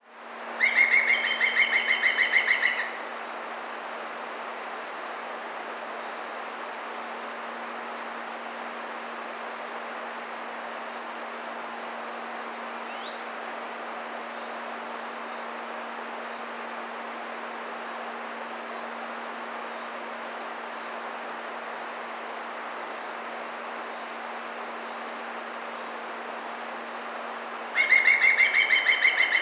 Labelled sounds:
Iberian Green Woodpecker (Picus sharpei)
- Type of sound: song
- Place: Cazeaux-de-Larboust, Haute-Garonne, Occitanie, France
- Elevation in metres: 1100
- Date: 2018-06-09 12:45